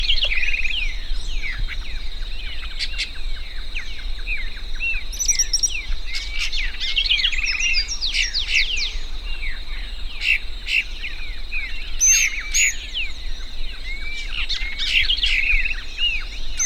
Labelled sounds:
House Wren (Troglodytes aedon)
- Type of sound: song
- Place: Bandeira, Minas Gerais, Brazil
- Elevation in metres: 400
- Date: 2016-09-20 05:30